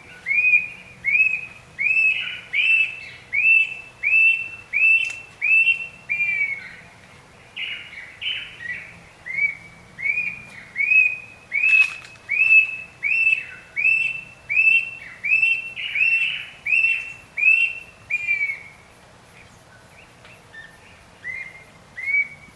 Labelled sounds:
Grey-hooded Attila (Attila rufus)
- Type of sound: song